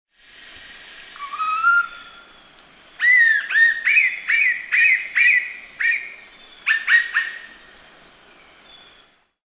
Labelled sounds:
Subtropical Cacique (Cacicus uropygialis)
- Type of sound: call?
- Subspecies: uropygialis
- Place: Wildsumaco, 5km NW Guagua Sumaco, Napo, Ecuador
- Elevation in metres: 1450
- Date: 2011-01-28 11:10